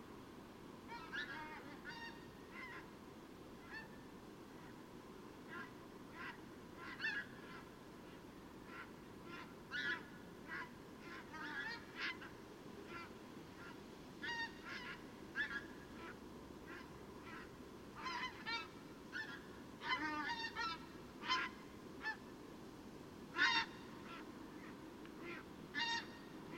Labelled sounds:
Pink-footed Goose (Anser brachyrhynchus)
- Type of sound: nocturnal flight call